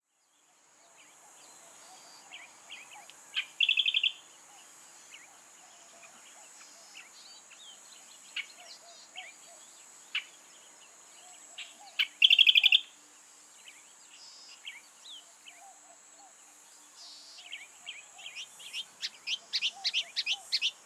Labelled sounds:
Australian Reed Warbler (Acrocephalus australis)
- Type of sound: call, song
- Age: adult
- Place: Kununurra, Shire of Wyndham-East Kimberley, Western Australia, Australia
- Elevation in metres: 40
- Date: 2019-12-11 06:09
- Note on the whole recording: Singing from reeds along edge of Lily Creek Lagoon. Song of birds at this location are quite different to those of southern Australia, and can be mistaken for Oriental Reed Warbler. Clarification of what species these reed warblers are at this location is required. Recording amplified (3 dB), noise removal (3dB), high pass filter (to 1000 Hz; 6 dB), low pass filter (to 6500 Hz; 6dB) using Audacity. Nearby traffic noise audible